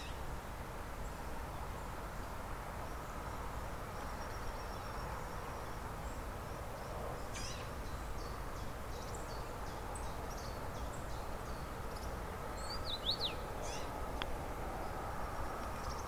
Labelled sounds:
Common Rosefinch (Carpodacus erythrinus)